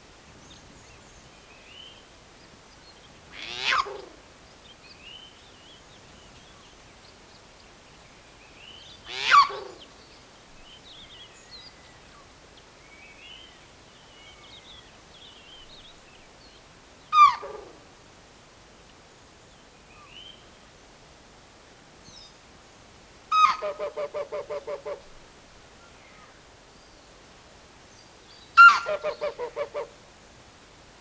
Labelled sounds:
Giant Coua (Coua gigas)